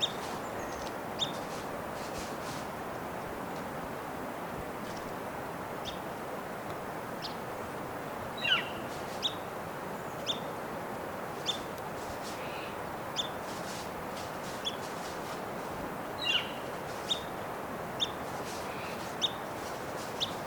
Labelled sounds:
Hammond's Flycatcher (Empidonax hammondii)
- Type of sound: call